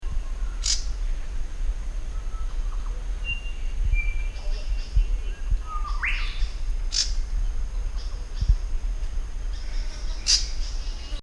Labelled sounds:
Spectacled Monarch (Symposiachrus trivirgatus)
- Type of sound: alarm call
- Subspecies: albiventris
- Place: Iron Range National Park, QLD, Australia
- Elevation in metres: 100